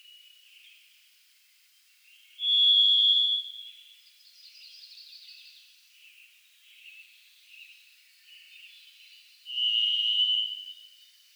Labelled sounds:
Varied Thrush (Ixoreus naevius)
- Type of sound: song